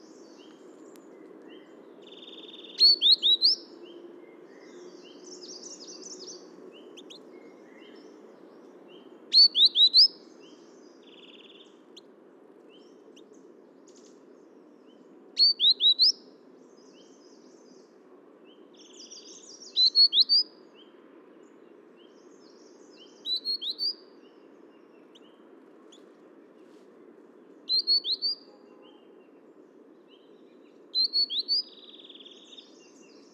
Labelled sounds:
Grey-headed Canary-flycatcher (Culicicapa ceylonensis)
- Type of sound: song
- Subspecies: calochrysea
- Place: Laifengshan National Forest Park, Tengchong, Yunnan, China
- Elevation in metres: 1800
- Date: 2014-03-12 10:30